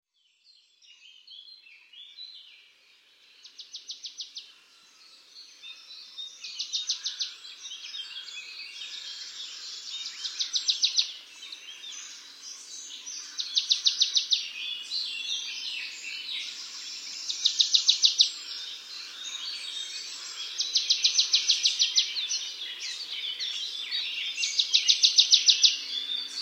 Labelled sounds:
Marsh Tit (Poecile palustris)
- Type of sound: call
- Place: Joyeux, Ain, Auvergne-Rhône-Alpes, France
- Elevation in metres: 280
- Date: 2010-04-18 09:00